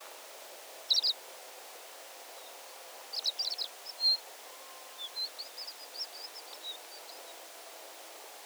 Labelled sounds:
Temminck's Lark (Eremophila bilopha)
- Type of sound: call, song
- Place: Izoumgane, Tinghir Province, Drâa-Tafilalet, Morocco
- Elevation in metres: 1600
- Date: 2024-03-13 08:30
- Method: in the hand